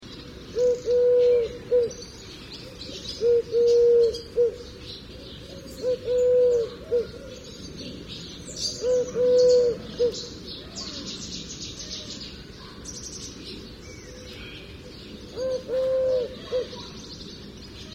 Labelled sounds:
Eurasian Collared Dove (Streptopelia decaocto)
- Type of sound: song
- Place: Torres de Segre, Segrià, Catalunya, Spain
- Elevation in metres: 120
- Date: 2021-08-12 11:00